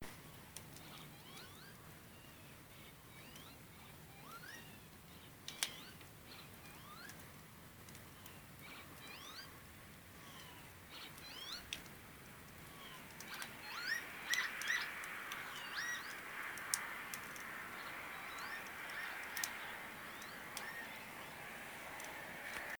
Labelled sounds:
Northern Lapwing (Vanellus vanellus)
- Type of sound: call, flight call
- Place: Kamperland, Noord-Beveland, Zeeland, Netherlands
- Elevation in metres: 3
- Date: 2015-06-04 22:00
- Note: I recorded this sound yesterday evening on the farm land in front of our house. Although I heard this bird before, I was never able to make a recording until now. The bird looked rater big, had black feathers and a white (?) body. But it was already near/after sunset, so I can't be sure. The sound is rather strange ... would love to know which species it is. Can anybody help? Thanks!